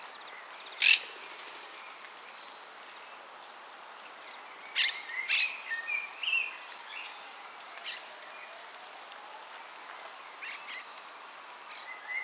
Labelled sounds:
Monk Parakeet (Myiopsitta monachus)
- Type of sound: flight call
- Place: parque del alamillo, sevilla, andalucía, Spain
- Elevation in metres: 10
- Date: 2018-05-08 10:00